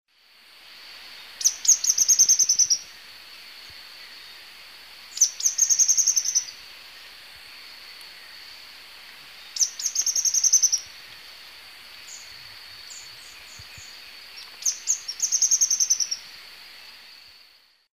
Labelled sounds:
Ornate Stipplethroat (Epinecrophylla ornata)
- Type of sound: song
- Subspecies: saturata
- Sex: male
- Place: Napo: 3 km NW Guagua Sumaco, Ecuador
- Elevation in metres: 1260
- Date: 1997-01-22